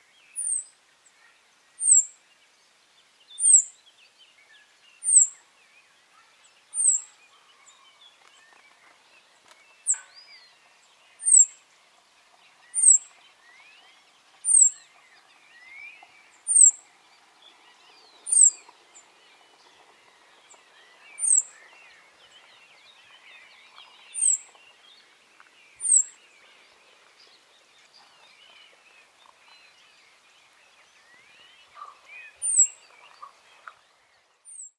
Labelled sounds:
Cirl Bunting (Emberiza cirlus)